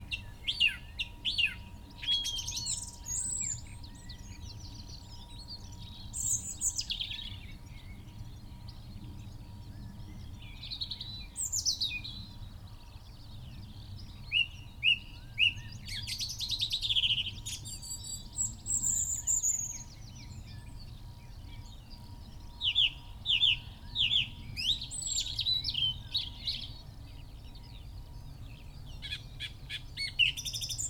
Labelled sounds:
Song Thrush (Turdus philomelos)
- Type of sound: song
- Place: Ryedale District (near West Heslerton), North Yorkshire, England, United Kingdom
- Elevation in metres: 150
- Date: 2017-05-23 06:54
- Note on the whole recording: Song thrush song ... not filtered ... open lavalier mics clipped to T bar fastened to tripod ... background noise